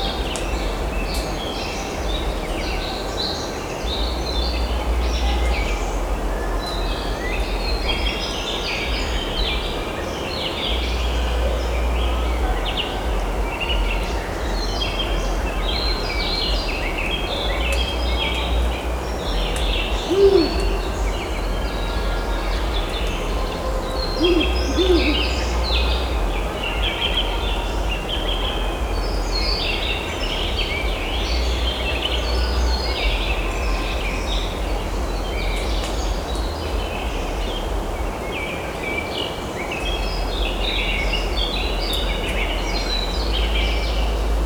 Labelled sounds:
Ural Owl (Strix uralensis)